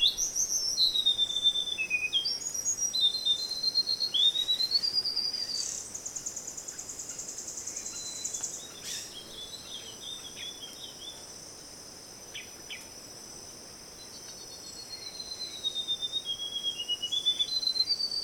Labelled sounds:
White-browed Shortwing (Brachypteryx montana)
- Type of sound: song